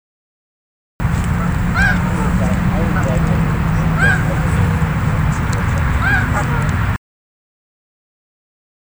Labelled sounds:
Snow Goose (Anser caerulescens)
- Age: adult
- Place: Chicago, Cook County, Illinois, United States
- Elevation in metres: 175
- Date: 2021-11-07 13:21